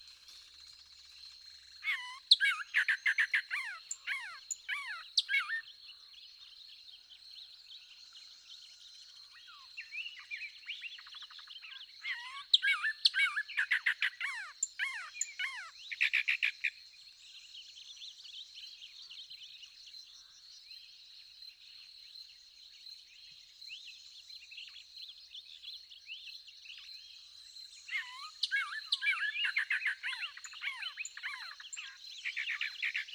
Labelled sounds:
Blue Mockingbird (Melanotis caerulescens)
- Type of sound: duet, imitation, song
- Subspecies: caerulescens
- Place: San Pablo Etla, San Pablo Etla, Oaxaca, Mexico
- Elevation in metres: 1700
- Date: 2021-06-02 07:00
- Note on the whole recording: wildtronics Mono Amplified Tascam Dr 05